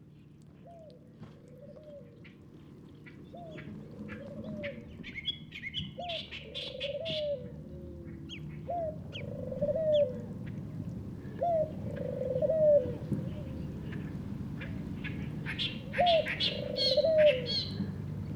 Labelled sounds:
African Collared Dove (Streptopelia roseogrisea)
- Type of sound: song
- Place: Sabya, Jazan Province, Saudi Arabia
- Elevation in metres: 0
- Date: 2024-02-29 09:30